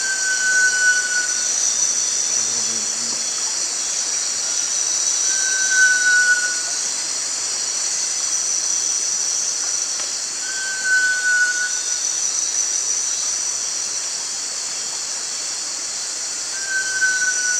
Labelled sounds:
Sunbittern (Eurypyga helias)
- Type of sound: song